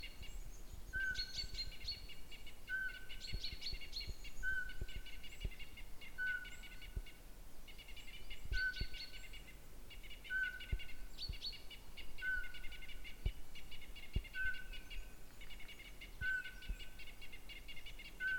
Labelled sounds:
Eurasian Pygmy Owl (Glaucidium passerinum)
- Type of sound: song
- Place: Esserval-Tartre, Jura, Bourgogne-Franche-Comté, France
- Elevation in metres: 800
- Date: 2021-03-10 11:00